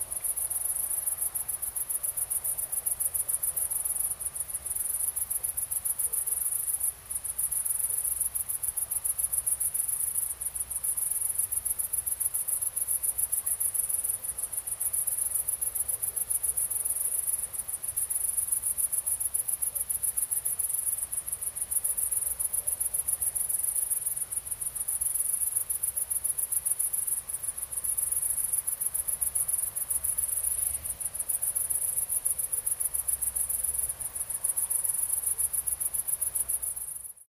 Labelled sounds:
Great Green Bush-cricket (Tettigonia viridissima)
- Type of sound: song